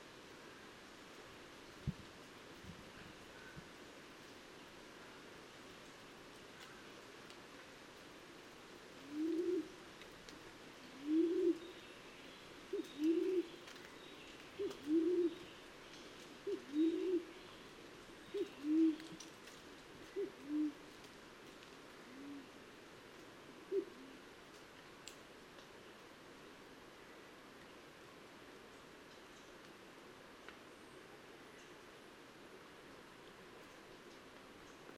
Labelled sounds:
Band-tailed Pigeon (Patagioenas fasciata)
- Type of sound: song